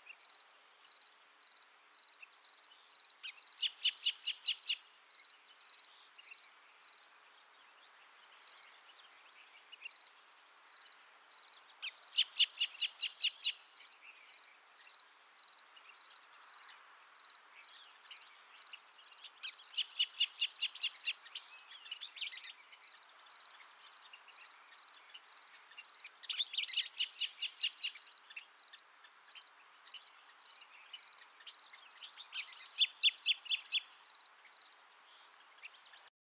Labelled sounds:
Canyon Towhee (Melozone fusca)
- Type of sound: song